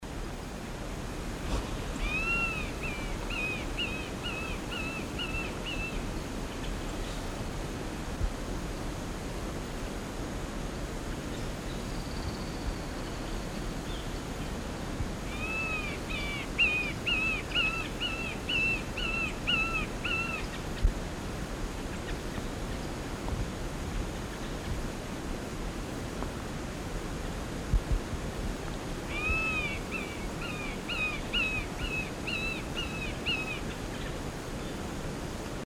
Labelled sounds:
White-tailed Hawk (Geranoaetus albicaudatus)
- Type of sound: song
- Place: Finca La Carbonera (canon del rio Toche), Tolima, Colombia
- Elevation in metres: 2900
- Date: 1998-11-07 11:12
- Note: Record first included in G. polyosoma (I must study my notes, but by precaution , by now, I prefer nominate this record like G. albicaudatus, toghether with the other albicaudatus record, at the same place: Finca La Carbonera)